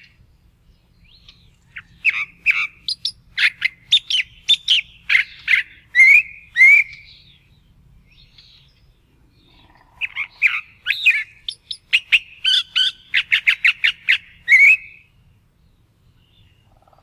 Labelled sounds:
California Thrasher (Toxostoma redivivum)
- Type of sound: song